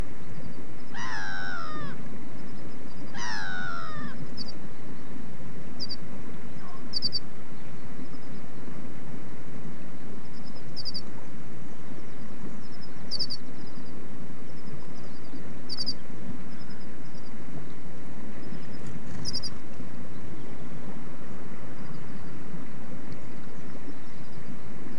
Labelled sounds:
Dunnock (Prunella modularis)
- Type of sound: call
- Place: Ballyvoge, Cork, County Cork, Ireland
- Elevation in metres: 50
- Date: 2021-10-09 08:00